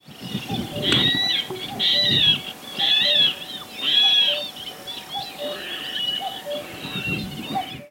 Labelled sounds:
Water Rail (Rallus aquaticus)
- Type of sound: call
- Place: Arrondissement du Blanc (near Saint-Michel-en-Brenne), Indre, Centre-Val de Loire, France
- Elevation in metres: 90
- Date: 2022-05-27 06:30